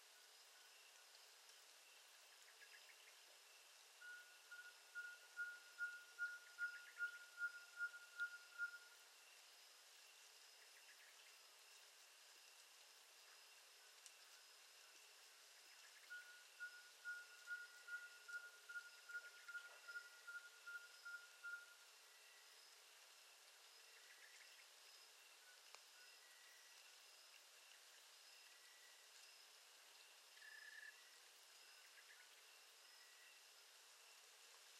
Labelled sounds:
Colima Pygmy Owl (Glaucidium palmarum)
- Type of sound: song